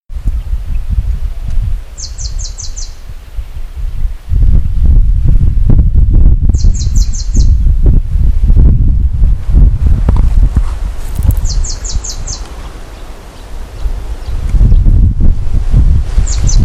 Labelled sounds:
Rote Myzomela (Myzomela irianawidodoae)
- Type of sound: song
- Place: Rote Timur, Kabupaten Rote Ndao, Nusa Tenggara Timur, Indonesia
- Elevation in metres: 10
- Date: 2009-09-09 10:00